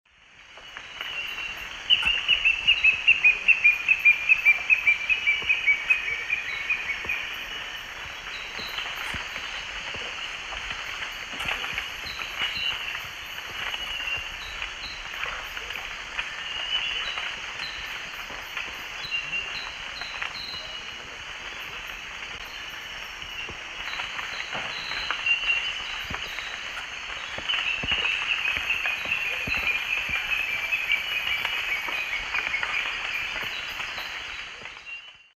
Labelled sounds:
Strong-billed Woodcreeper (Xiphocolaptes promeropirhynchus)
- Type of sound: song
- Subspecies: orenocensis
- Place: Sucumbíos: Imuyacocha (Lagartococha), Ecuador
- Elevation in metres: 190